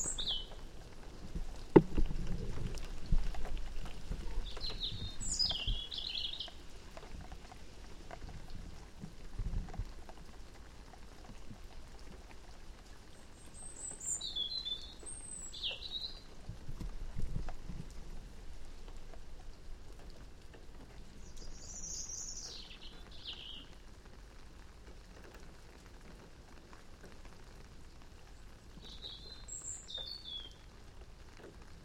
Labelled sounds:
European Robin (Erithacus rubecula)
- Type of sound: song